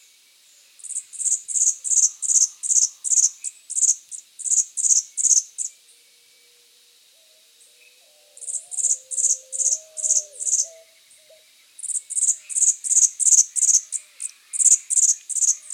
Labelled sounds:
Glittering-throated Emerald (Chionomesa fimbriata)
- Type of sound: dawn song